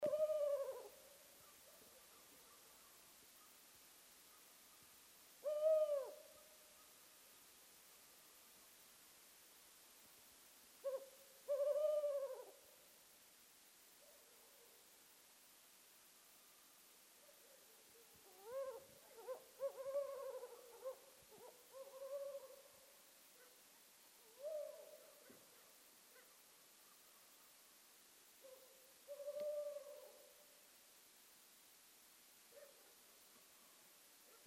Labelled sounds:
Maghreb Owl (Strix mauritanica)
- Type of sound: song
- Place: Azrou, Morocco
- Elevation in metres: 1600
- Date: 2010-04-27 20:00